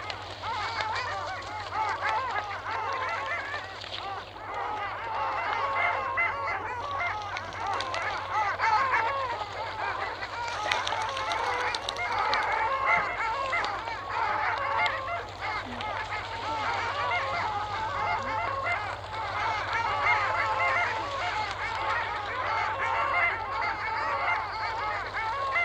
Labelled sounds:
Long-tailed Duck (Clangula hyemalis)
- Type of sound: song